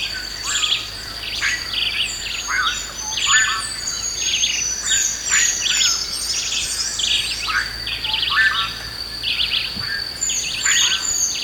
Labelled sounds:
Chestnut-headed Tanager (Thlypopsis pyrrhocoma)
- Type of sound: song